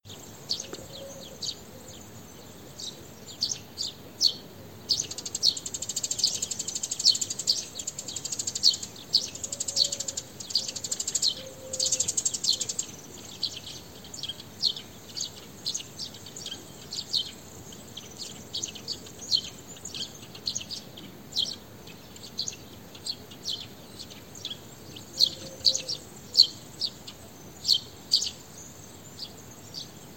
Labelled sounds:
House Sparrow (Passer domesticus)
- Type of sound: call
- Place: Cuenca Alta del Manzanares (near Soto del Real), Madrid, Comunidad de Madrid, Spain
- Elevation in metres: 950
- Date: 2020-05-24 16:52